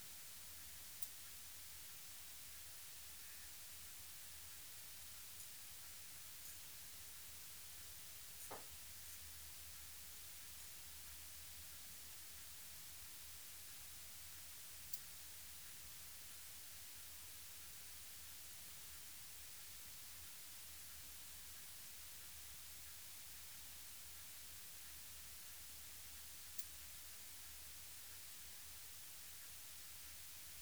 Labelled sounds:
Werner's Bright Bush-cricket (Poecilimon werneri)
- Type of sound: calling song
- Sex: male
- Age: adult
- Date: 2015-05-28
- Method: studio recording
- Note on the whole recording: original filename: Poecilimonwerneri2015_12 M00103.WAV, Tier in großem Drosophila-Röhrchen